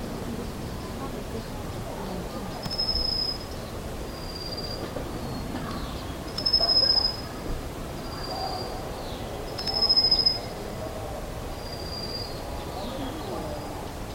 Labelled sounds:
Rufous-faced Warbler (Abroscopus albogularis)
- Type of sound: song
- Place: Taiwan, Nantou County, Taiwan Province
- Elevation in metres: 1100
- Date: 2020-02-12 08:00